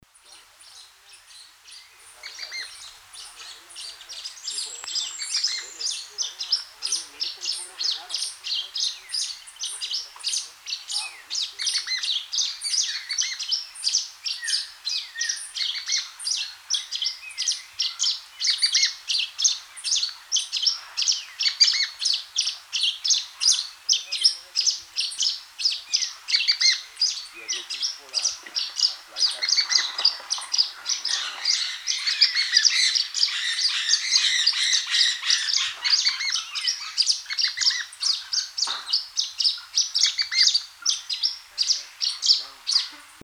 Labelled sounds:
Santa Marta Warbler (Myiothlypis basilica)
- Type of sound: song
- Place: Magdalena: San Lorenzo ridge, Sierra Nevada de Santa Marta, Colombia
- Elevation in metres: 2700
- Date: 2019-06-03 06:20
- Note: Multiple individuals, but hard to count in the bamboo. Likely at least 4 vocalizing